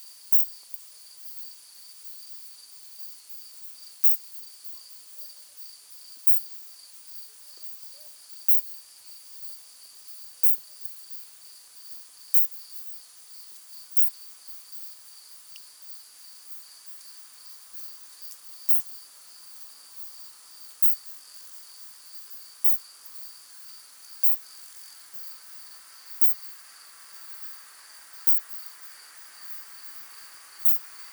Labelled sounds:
Large Speckled Bush-cricket (Isophya pyrenaea)
- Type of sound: calling song
- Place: Arrondissement de Beaune (near Bouhey), Côte-d'Or, Bourgogne-Franche-Comté, France
- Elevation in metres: 420
- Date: 2022-06-19 21:00